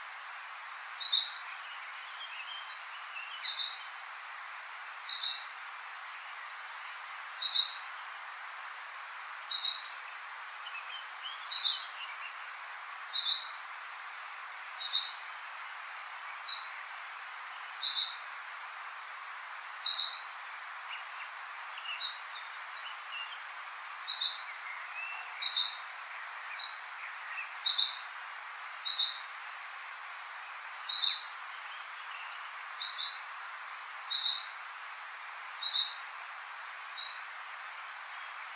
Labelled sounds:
Common Chaffinch (Fringilla coelebs)
- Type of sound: call